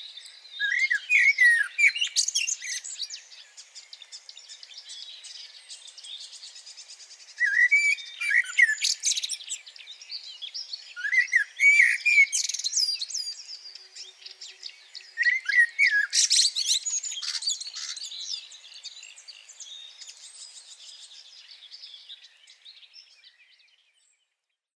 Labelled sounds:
Common Blackbird (Turdus merula)
- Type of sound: song